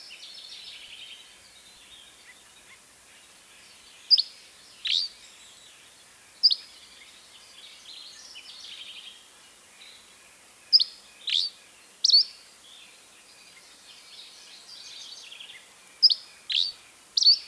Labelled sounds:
American Dusky Flycatcher (Empidonax oberholseri)
- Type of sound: song